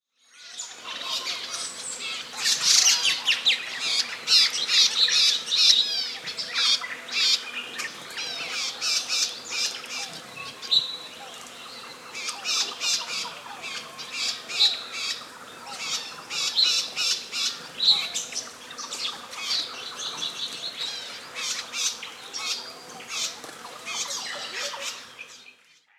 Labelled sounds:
Brown-backed Honeyeater (Ramsayornis modestus)
- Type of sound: call
- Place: Mango Lagoon, Oyala-Thumotang NP, Queensland, Australia
- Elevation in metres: 80
- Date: 2018-08-30 07:00